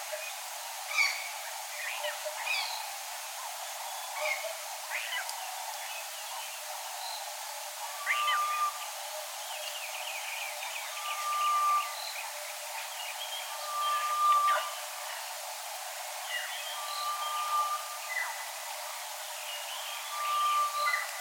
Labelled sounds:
Grey-headed Bushshrike (Malaconotus blanchoti)
- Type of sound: call